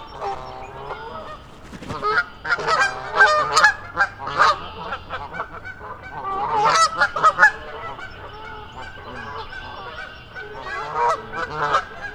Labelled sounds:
Canada Goose (Branta canadensis)
- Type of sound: call